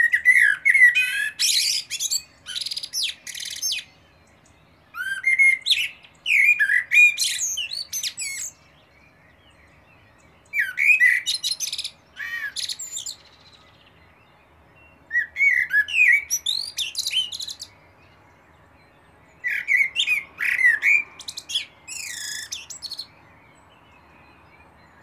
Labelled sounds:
Common Blackbird (Turdus merula)
- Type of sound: song